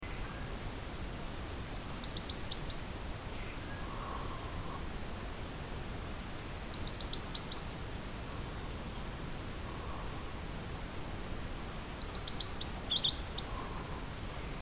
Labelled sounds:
Choco Vireo (Vireo masteri)
- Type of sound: call
- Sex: male
- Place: Cristal, Esmeraldas, Ecuador
- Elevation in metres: 1500
- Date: 2010-05-27 8:00
- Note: 3 song strofes